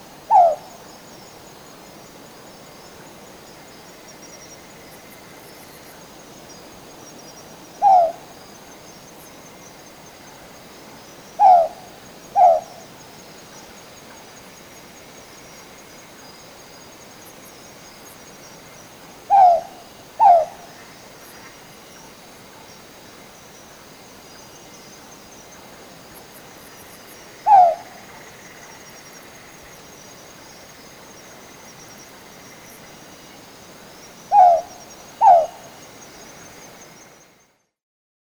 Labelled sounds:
Papuan Boobook (Ninox theomacha)
- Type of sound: song